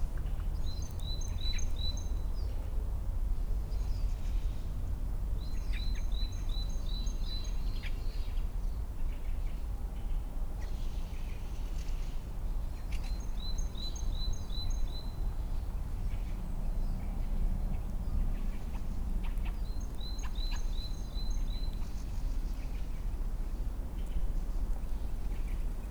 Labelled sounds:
Great Tit (Parus major)
- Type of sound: song